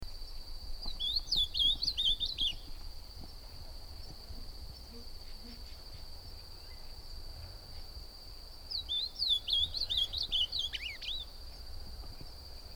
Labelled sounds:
Ultramarine Grosbeak (Cyanoloxia brissonii)
- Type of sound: song
- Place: Monte Alegre, Telêmaco Borba, Paraná, Brazil
- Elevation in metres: 850
- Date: 2012-07-28 16:00
- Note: FNJV 29632 - Casa da Floresta